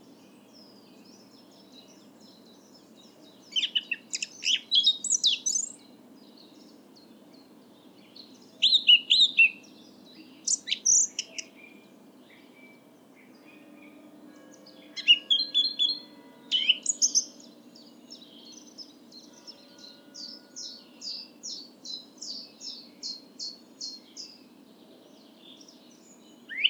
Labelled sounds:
Song Thrush (Turdus philomelos)
- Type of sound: song